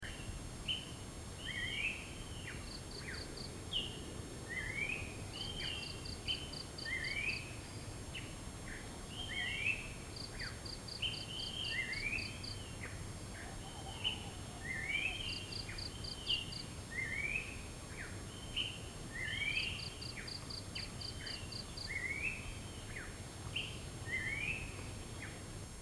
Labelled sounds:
Horsfield's Babbler (Malacocincla sepiaria)
- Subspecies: sepiaria
- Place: Carita, West Java, Indonesia
- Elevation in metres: 150